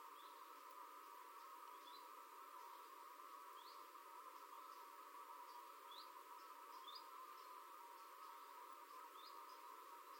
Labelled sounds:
Eurasian Blackcap (Sylvia atricapilla)